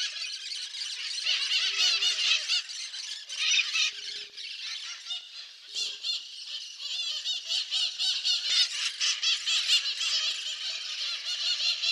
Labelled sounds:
Mitred Parakeet (Psittacara mitratus)
- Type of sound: call